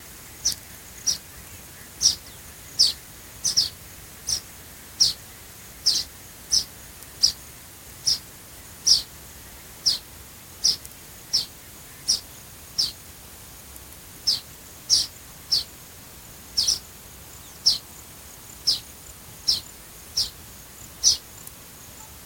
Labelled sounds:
Streaked Weaver (Ploceus manyar)
- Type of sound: begging call, call
- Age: nestling
- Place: Chennai, Kanchipuram, Tamil Nadu, India
- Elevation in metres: 10
- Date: 2020-10-02 10:00